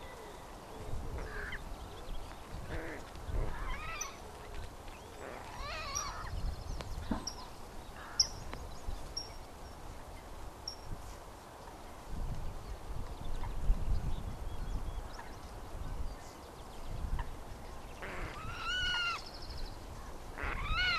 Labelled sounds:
Water Rail (Rallus aquaticus)
- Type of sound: call